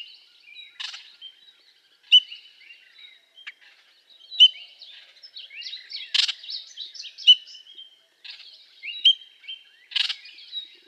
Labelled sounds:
Streak-backed Oriole (Icterus pustulatus)
- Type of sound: dawn song